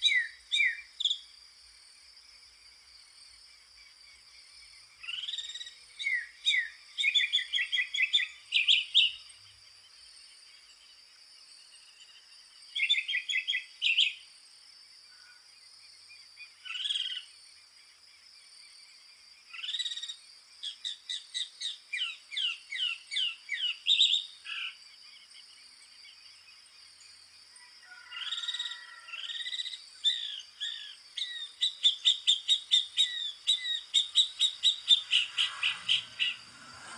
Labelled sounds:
Chalk-browed Mockingbird (Mimus saturninus)
- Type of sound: song